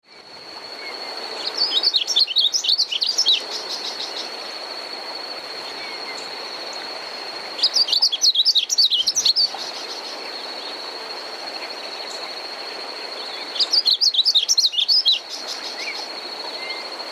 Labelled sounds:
Glaucous-blue Grosbeak (Cyanoloxia glaucocaerulea)
- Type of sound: call, song
- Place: Parque Estadual do Guartelá, Tibagi, PR, Brazil
- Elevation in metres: 1100
- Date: 2013-10-26 07:00